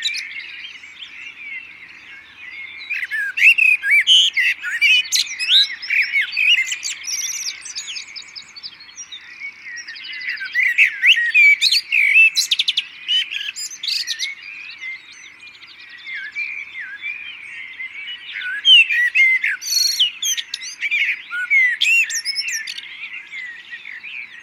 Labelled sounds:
Common Blackbird (Turdus merula)
- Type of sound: song